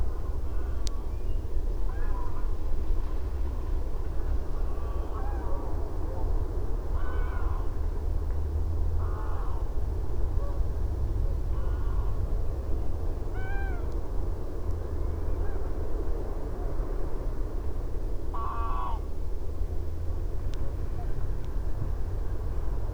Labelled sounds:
Tundra Swan (Cygnus columbianus)
- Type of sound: call
- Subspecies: bewickii
- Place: Tacumshin Lake (East End), County Wexford, Ireland
- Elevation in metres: 0
- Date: 2022-12-09 20:30